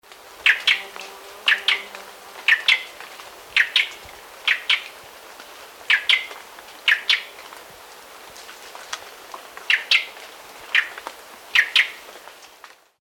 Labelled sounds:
Plain-tailed Wren (Pheugopedius euophrys)
- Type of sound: call, calls
- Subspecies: atriceps
- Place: Zamora-Chinchipe: Tapichalaca reserve, Quebrada Honda, Ecuador
- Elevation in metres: 2400